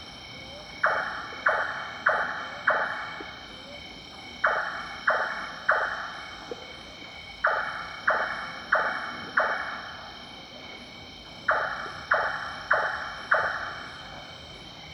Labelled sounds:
Large-tailed Nightjar (Caprimulgus macrurus)
- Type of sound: song